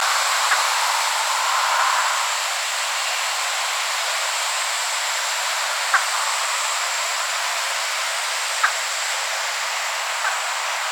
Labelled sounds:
Squacco Heron (Ardeola ralloides)
- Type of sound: call, flight call
- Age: juvenile
- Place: Zakaki Marsh, Akrotiri Peninsula, Limasol, Cyprus
- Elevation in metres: 10
- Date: 2016-07-27 09:00
- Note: four calls of two birds in flight